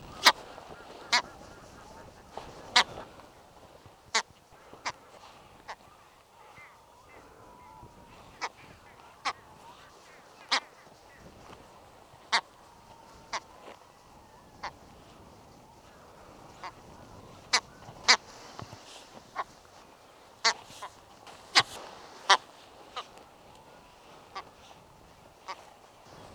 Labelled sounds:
Great Skua (Stercorarius skua)
- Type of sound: call, flight call
- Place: Eastern Region, Iceland
- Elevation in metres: 10
- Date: 2018-08-02 20:00